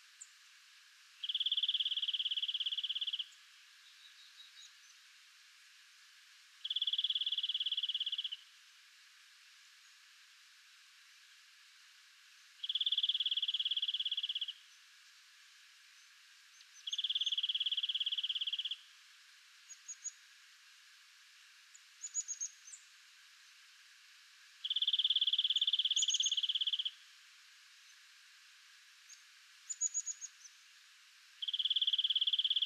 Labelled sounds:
Bridled Titmouse (Baeolophus wollweberi)